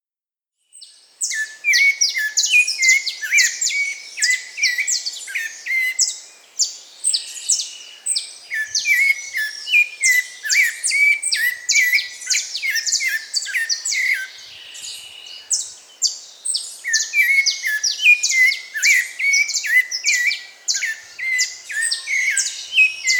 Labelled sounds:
Rufous-bellied Thrush (Turdus rufiventris)
- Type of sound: song
- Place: Guarau, Peruibe, Sao Paulo, Brazil
- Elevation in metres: 10
- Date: 2019-10-03 05:38
- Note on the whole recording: High-pass filtered at 1kHz